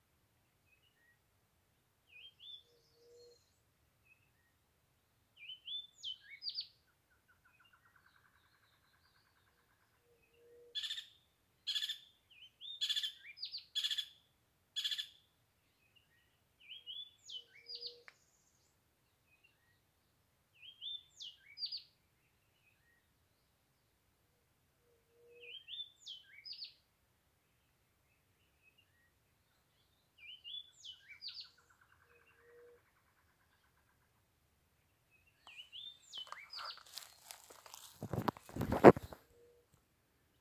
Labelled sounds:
Grey-breasted Wood Wren (Henicorhina leucophrys)
- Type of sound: song